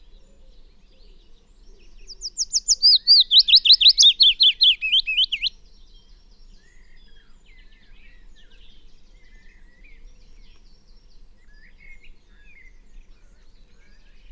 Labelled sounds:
Willow Warbler (Phylloscopus trochilus)
- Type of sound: song
- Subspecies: trochilus
- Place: Higher Moors, St Mary's, Isles of Scilly, England, United Kingdom
- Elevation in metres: 5
- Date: 2017-04-23 19:35